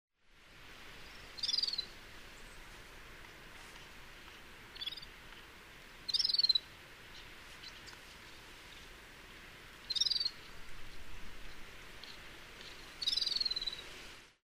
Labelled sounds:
Red-fronted Serin (Serinus pusillus)
- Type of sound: call
- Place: Jeti-Öguz area, Kyrgyzstan
- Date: 2023-05-20 15:30